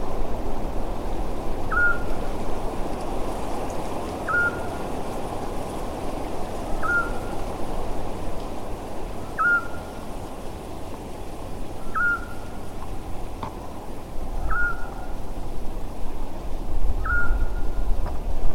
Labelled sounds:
Eurasian Scops Owl (Otus scops)
- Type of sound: song